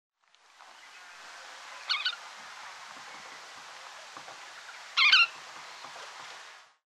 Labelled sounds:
Cape Bunting (Emberiza capensis)
- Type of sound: call
- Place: Spitzkoppe, Namibia
- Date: 2016-11-10 8:00
- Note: Nasal call. ID certainty 90%